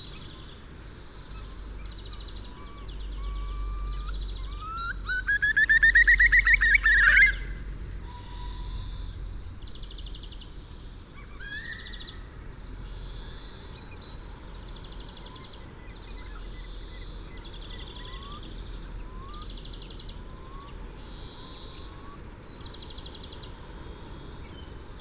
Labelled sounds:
Common Sandpiper (Actitis hypoleucos)